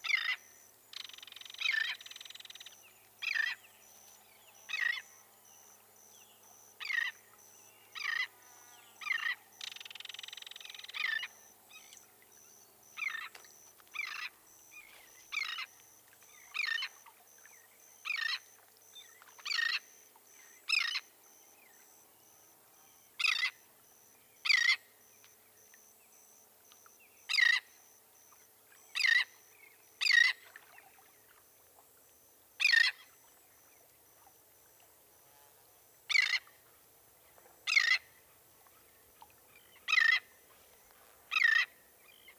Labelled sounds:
Royal Tern (Thalasseus maximus)
- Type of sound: flight call